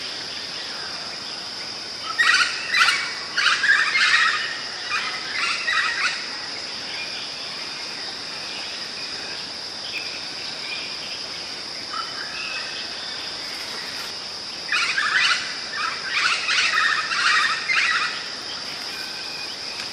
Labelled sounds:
Great Slaty Woodpecker (Mulleripicus pulverulentus)
- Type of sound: call, song
- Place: Bardia NP, Bethany Communal Forrest (Takurdhara), Nepal
- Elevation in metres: 170
- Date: 2015-06-01 10:00